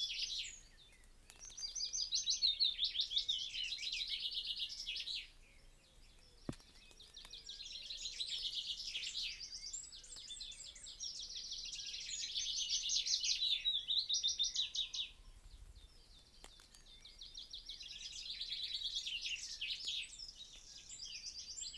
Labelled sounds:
Common Chaffinch (Fringilla coelebs)
- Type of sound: song